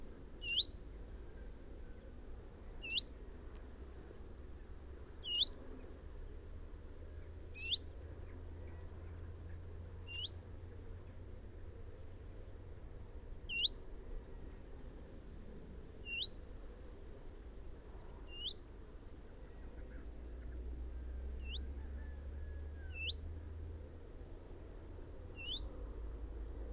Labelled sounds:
Willow Warbler (Phylloscopus trochilus)
- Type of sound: call
- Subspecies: trochilus
- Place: Ryedale District, (near Helperthorpe), North Yorkshire, England, United Kingdom
- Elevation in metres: 90
- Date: 2019-08-16 07:51